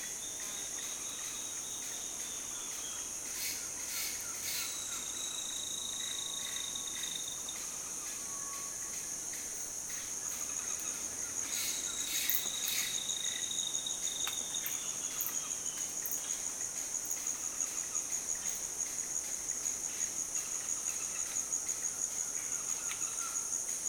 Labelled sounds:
Rufous-necked Puffbird (Malacoptila rufa)